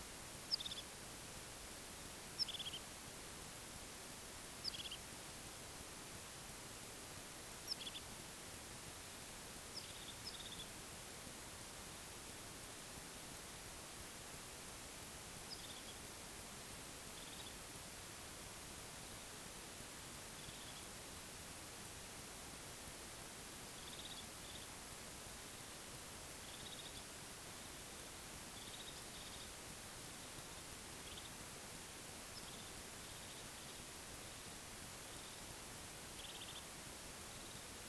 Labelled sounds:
European Crested Tit (Lophophanes cristatus)
- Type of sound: song
- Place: Chapelle-des-Bois, Doubs, Bourgogne-Franche-Comté, France
- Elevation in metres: 1200
- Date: 2020-12-30 08:00